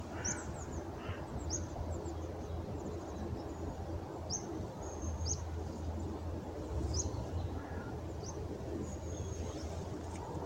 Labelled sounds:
Water Pipit (Anthus spinoletta)
- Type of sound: call, flight call
- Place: Darda, Općina Darda, Osijek-Baranja County, Croatia
- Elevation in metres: 80
- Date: 2021-10-15 11:30
- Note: Four birds foraging by lake